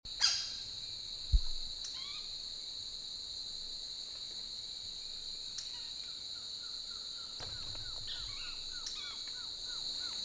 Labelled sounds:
Black-necked Red Cotinga (Phoenicircus nigricollis)